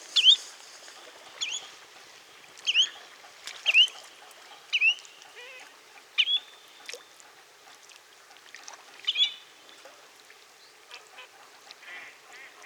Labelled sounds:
Spotted Redshank (Tringa erythropus)
- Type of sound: flight call
- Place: Zereg, Khovd, Mongolia
- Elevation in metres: 1100
- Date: 2022-09-04 08:30